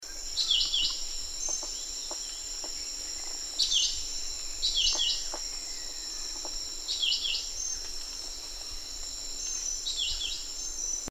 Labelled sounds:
Rose-breasted Chat (Granatellus pelzelni)
- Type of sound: call
- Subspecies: paraensis
- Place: Rebio do Gurupi, Brazil
- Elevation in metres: 80
- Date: 2018-06-23 11:30